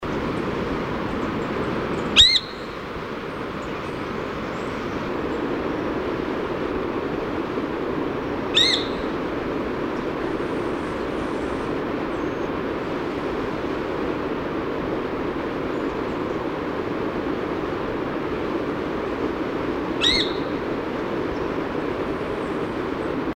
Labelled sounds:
Golden-olive Woodpecker (Colaptes rubiginosus)
- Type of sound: call
- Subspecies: coloratus
- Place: Zamora-Chinchipe: Río Bombuscaro, Ecuador
- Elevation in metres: 1000
- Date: 1991-12-11 6:50